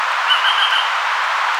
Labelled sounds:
Narino Tapaculo (Scytalopus vicinior)
- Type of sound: call
- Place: Paz de las Aves, Pichincha, Ecuador
- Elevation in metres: 1800
- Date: 2012-03-18 06:30